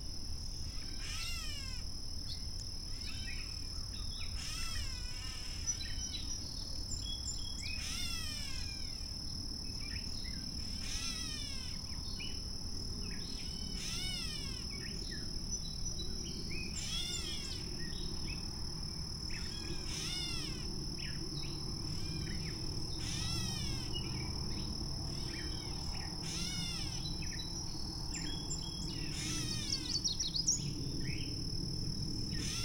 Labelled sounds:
Grey Catbird (Dumetella carolinensis)
- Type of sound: call, song
- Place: Marsh Creek State Park, Chester, Pennsylvania, United States
- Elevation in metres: 120
- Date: 2013-07-07 07:00
- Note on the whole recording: Catbirds calling to each other from low in bushes at the edge of an overgrown field. Another in background singing